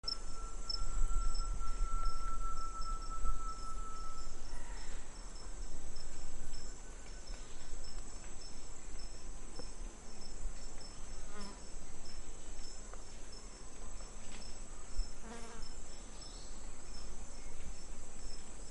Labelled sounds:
Brazilian Tinamou (Crypturellus strigulosus)
- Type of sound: song
- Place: Cristalino Jungle Lodge, MT, Brazil
- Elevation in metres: 260
- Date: 2011-10-16 09:03
- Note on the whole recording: The long, plaintive drawn-out hollow whistle. Leisurely repeated 4 times in this cut. There was a short pause and I was able to approach closer to the bird after about 37 sec into the cut. Along the Haffer trail. Habitat is primary terra firme forest